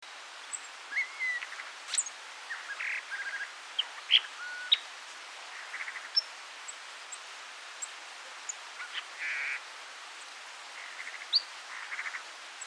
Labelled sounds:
Scrubtit (Acanthornis magna)
- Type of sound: song?
- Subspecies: magna
- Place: South Bruny Island, TAS, Australia
- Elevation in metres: 65
- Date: 2009-11-05